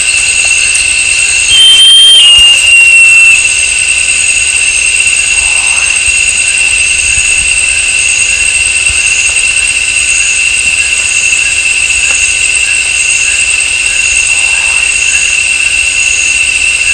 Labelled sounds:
Great Jacamar (Jacamerops aureus)
- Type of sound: song
- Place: Hitoy Cerere Biological Reserve, Valle de la Estrella, Limon, Costa Rica
- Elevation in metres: 280
- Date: 2016-04-09 07:30
- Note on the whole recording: Much insect noise, intervals shortened a little bit. Some talking